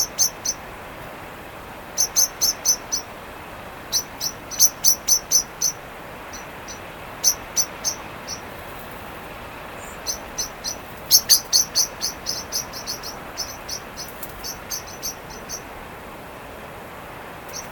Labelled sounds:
Common Blackbird (Turdus merula)
- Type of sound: call